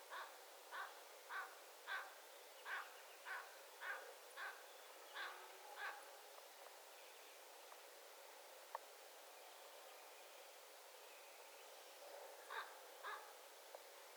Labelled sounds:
Little Egret (Egretta garzetta)
- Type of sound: nocturnal flight call